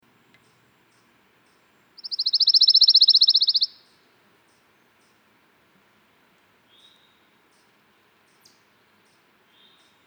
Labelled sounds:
Pine Warbler (Setophaga pinus)
- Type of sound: song
- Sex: male
- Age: adult
- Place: Lancy Brook Wetlands Brookline / Mason, Hillsborough County, New Hampshire, United States
- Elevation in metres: 110
- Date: 2020-05-03 09:00